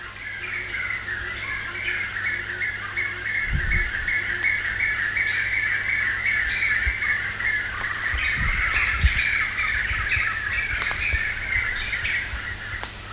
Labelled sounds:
Black-fronted Nunbird (Monasa nigrifrons)
- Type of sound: song
- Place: Cocha Cashu Biological Station, Manu National Park, Peru
- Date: 2001-08-18
- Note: pair/trio of birds singing at once; low quality resolution; one complete bout recorded. Habitat: Evergreen lowland forest, Flood plain forest. Ref: CC3A250